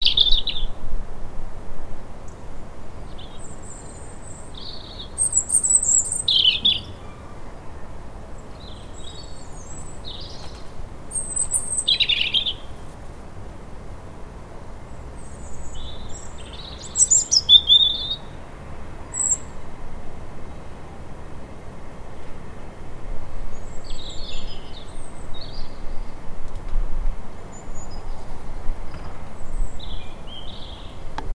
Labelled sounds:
European Robin (Erithacus rubecula)
- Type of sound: song
- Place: Brest, Finistère, Bretagne, France
- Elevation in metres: 70
- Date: 2017-02-12 09:30